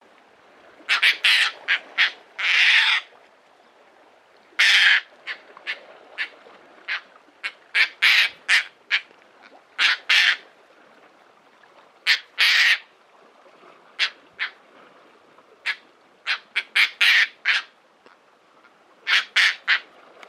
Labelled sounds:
Caspian Tern (Hydroprogne caspia)
- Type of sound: alarm call, call
- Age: adult
- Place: Whitmore Island, Exmouth Gulf, Shire of Exmouth, Western Australia, Australia
- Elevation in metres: 0
- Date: 2021-08-13 13:00
- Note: Two adult birds exhibiting territorial defence against the recordist. The recordist was swooped numerous times by the two Caspian Terns, likely due to a nearby nest (not observed). Weather very clear and warm. High-pass filter run in Audacity to remove background noise. Second recording from this instance - first is XC670801